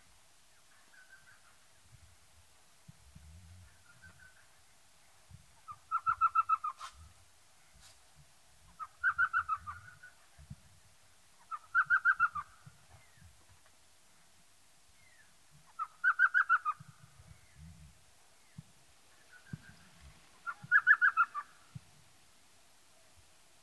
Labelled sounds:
Elf Owl (Micrathene whitneyi)
- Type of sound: song